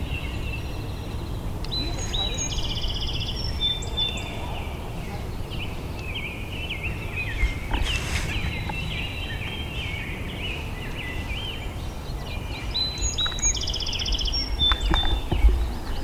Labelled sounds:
Song Sparrow (Melospiza melodia)
- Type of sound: song
- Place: Oak Openings Metropark, Ohio, United States
- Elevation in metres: 200
- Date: 2018-05-07 14:25